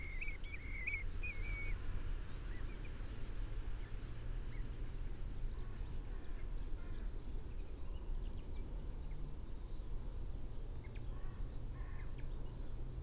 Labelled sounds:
European Golden Plover (Pluvialis apricaria)
- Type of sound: call, flight call
- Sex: female, male
- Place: Ryedale District (near Helperthorpe), North Yorkshire, England, United Kingdom
- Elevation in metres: 110
- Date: 2014-03-04 07:24
- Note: Golden plover flight calls ... not filtered ... parabolic ... very faint